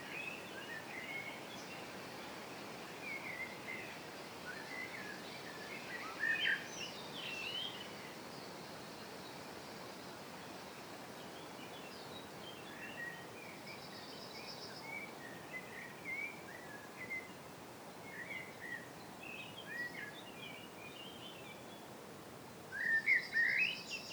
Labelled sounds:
Common Blackbird (Turdus merula)
- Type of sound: song